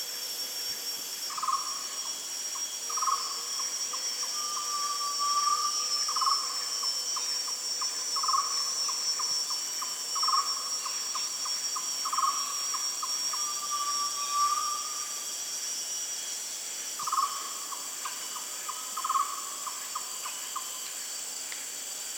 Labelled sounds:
Yellow-crowned Barbet (Psilopogon henricii)
- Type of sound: call
- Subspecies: henricii
- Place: Taman Negara, Sungai Relau, Merapoh, Pahang, Malaysia
- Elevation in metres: 180
- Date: 2023-06-16 16:30